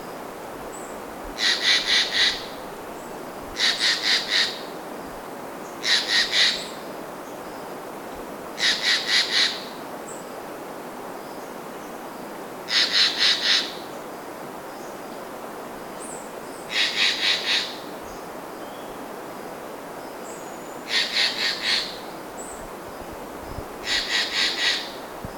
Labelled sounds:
Inca Jay (Cyanocorax yncas)
- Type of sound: call